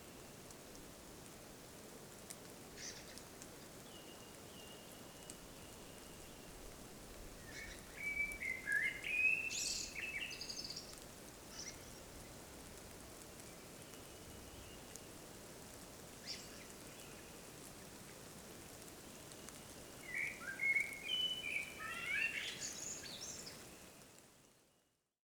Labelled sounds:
Common Blackbird (Turdus merula)
- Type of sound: song